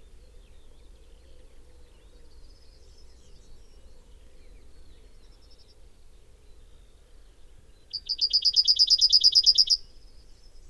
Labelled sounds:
Yellowhammer (Emberiza citrinella)
- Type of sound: song